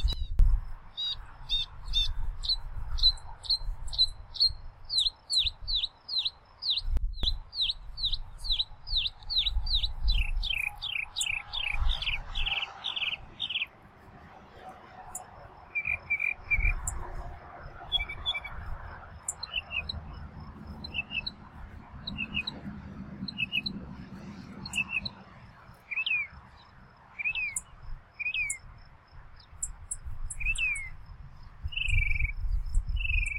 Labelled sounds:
Northern Mockingbird (Mimus polyglottos)
- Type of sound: song